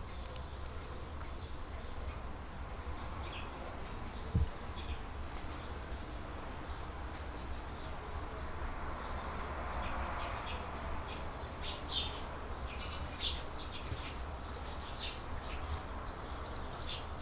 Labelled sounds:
House Sparrow (Passer domesticus)
- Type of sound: call